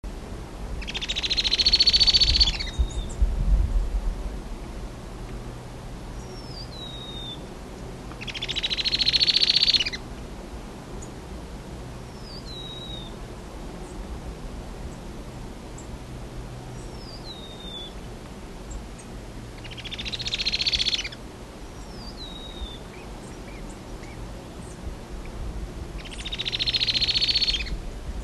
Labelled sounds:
Black-throated Thistletail (Asthenes harterti)
- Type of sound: song
- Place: El Cañadon, Cochabamba, Bolivia
- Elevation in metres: 3200
- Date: 1999-08-20